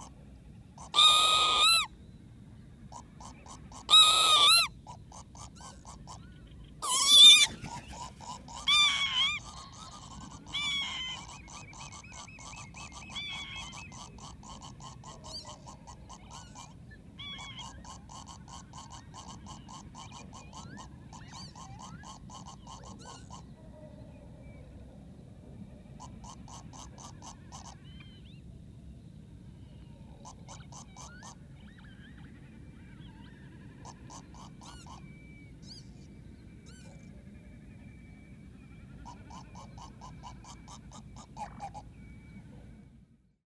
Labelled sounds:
Northern Lapwing (Vanellus vanellus)